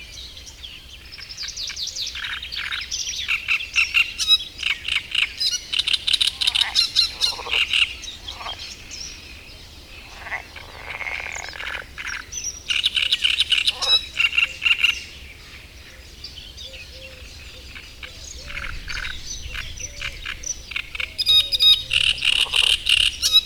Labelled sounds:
Marsh Frog (Pelophylax ridibundus)
- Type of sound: advertisement call